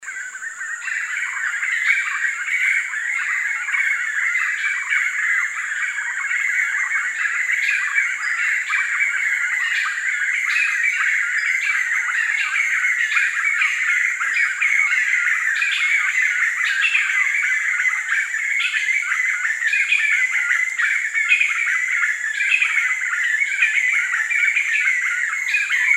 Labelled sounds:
Black-fronted Nunbird (Monasa nigrifrons)